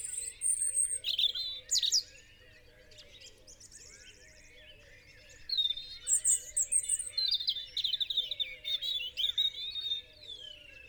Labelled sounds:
European Robin (Erithacus rubecula)
- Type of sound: song